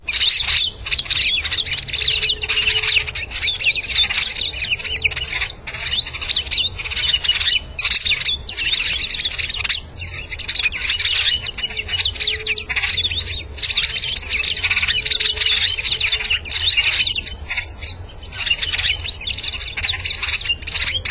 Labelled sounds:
Brown-and-yellow Marshbird (Pseudoleistes virescens)
- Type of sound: song
- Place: Departamento de Paysandú, Uruguay
- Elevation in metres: 50
- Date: 2011-03-06 19:00